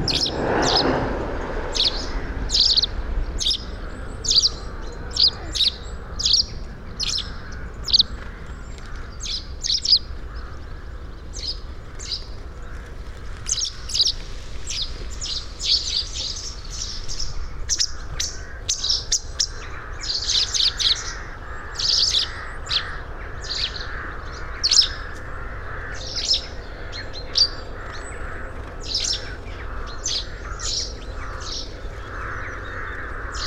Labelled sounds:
White Wagtail (Motacilla alba)
- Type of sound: call